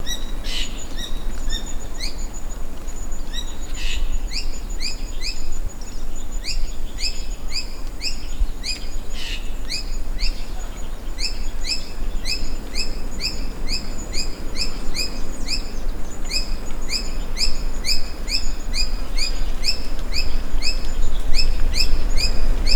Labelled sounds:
Crested Drongo (Dicrurus forficatus)
- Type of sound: song
- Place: Cap D'Ambre, Madagascar
- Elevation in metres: 20
- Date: 2021-08-11 07:10